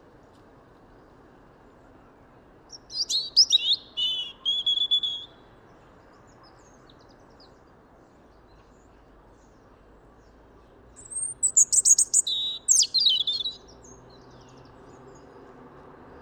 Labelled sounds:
European Robin (Erithacus rubecula)
- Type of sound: song